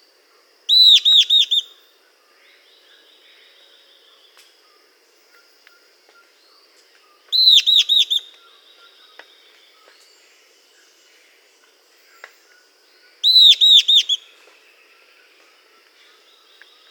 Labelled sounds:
Euler's Flycatcher (Lathrotriccus euleri)
- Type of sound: song